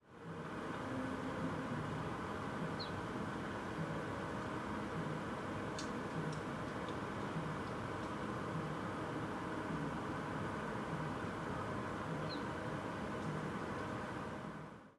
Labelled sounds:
Ortolan Bunting (Emberiza hortulana)
- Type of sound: nocturnal flight call
- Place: Montpellier, Hérault, Languedoc-Roussillon, France
- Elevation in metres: 50
- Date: 2021-08-21 03:00